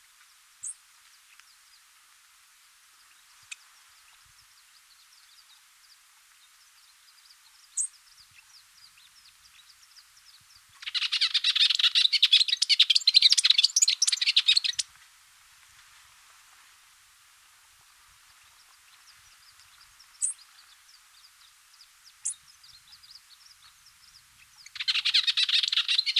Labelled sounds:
Scarlet-bellied Mountain Tanager (Anisognathus igniventris)
- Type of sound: song